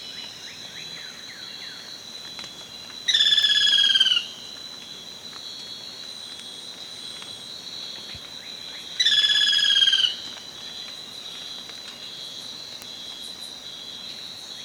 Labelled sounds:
Chestnut-crowned Foliage-gleaner (Automolus rufipileatus)
- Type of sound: song